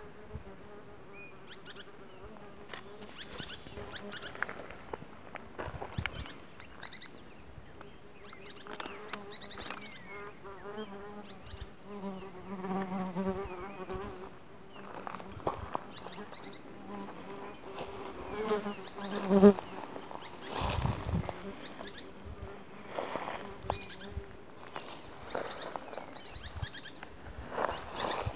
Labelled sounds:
Spix's Spinetail (Synallaxis spixi)
- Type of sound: song